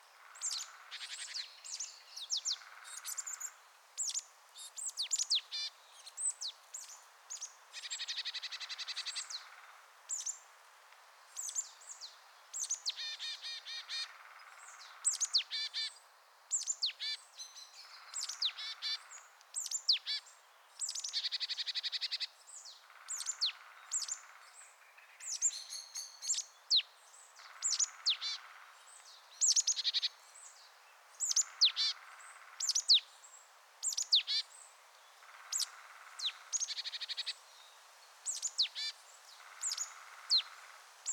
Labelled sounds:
Marsh Tit (Poecile palustris)
- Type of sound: call
- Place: Boasjön, Västerås, Sweden
- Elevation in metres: 10
- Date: 2015-05-09 06:40
- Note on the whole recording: Excited calls from two birds moving around in the top of a tree. One was seen sitting close to the other a short time shaking with lowered wings